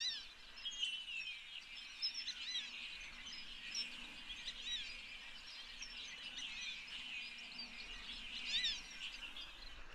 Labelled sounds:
Fulvous Whistling Duck (Dendrocygna bicolor)
- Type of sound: flight call
- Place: Texcoco Municipality, Estado de México, Mexico
- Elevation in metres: 2200
- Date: 2019-06-10 19:00